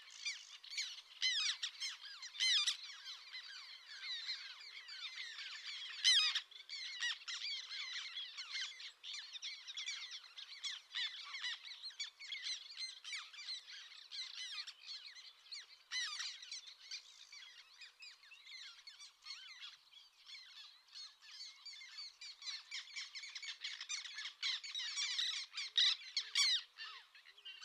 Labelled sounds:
Black Tern (Chlidonias niger)